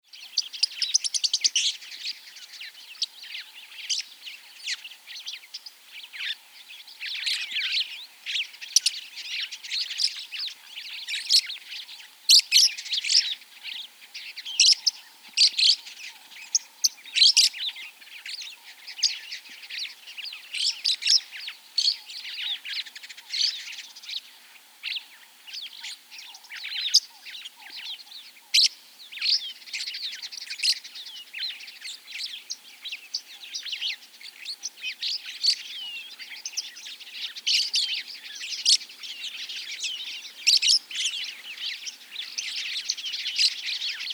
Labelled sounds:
Black-cheeked Lovebird (Agapornis nigrigenis)
- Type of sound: call
- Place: Nanzhila plains, Kafue National Park, Southern Province, Zambia
- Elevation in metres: 1000
- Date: 2020-07-10
- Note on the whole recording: group perched, also large group Vidua spec. in background